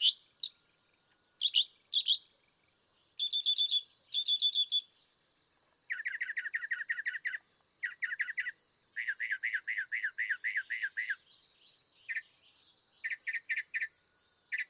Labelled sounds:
Northern Mockingbird (Mimus polyglottos)